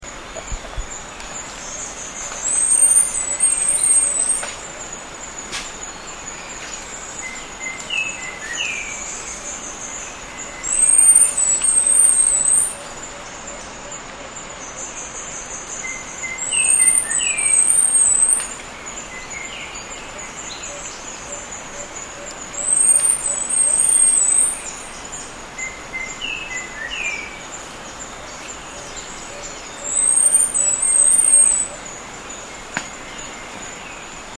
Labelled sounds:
Sierra Madre Ground Warbler (Robsonius thompsoni)
- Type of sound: song
- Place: Hamut Camp #2, Baliuag, Sierra Madre Mountains, Luzon, Philippines
- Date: 2009-05-12 10:00